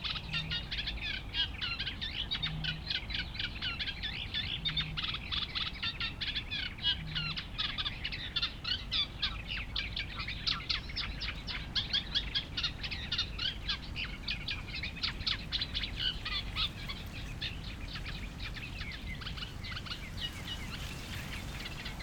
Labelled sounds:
Eurasian Reed Warbler (Acrocephalus scirpaceus)
- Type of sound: song